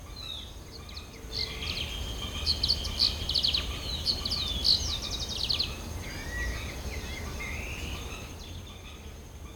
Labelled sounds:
Brown-chested Martin (Progne tapera)
- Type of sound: flight call, song
- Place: Victoria, Entre Ríos, Argentina
- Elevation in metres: 10
- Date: 2020-11-25 18:00